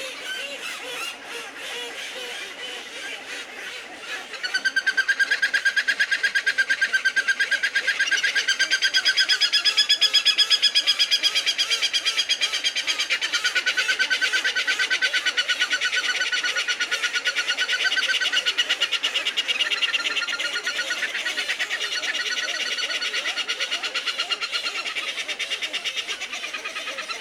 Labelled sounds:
Westland Petrel (Procellaria westlandica)